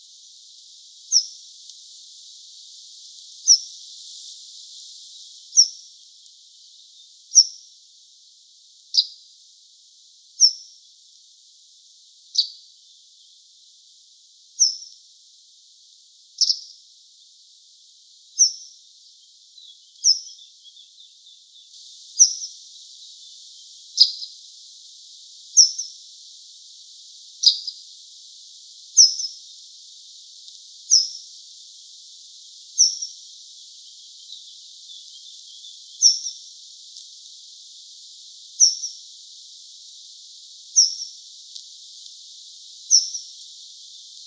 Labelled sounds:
White Wagtail (Motacilla alba)
- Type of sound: call